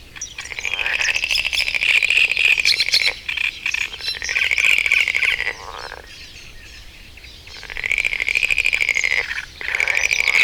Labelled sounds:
Marsh Frog (Pelophylax ridibundus)
- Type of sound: advertisement call